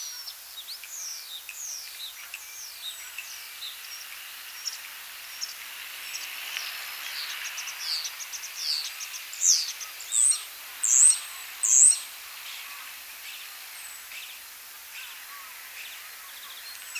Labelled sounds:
Common Starling (Sturnus vulgaris)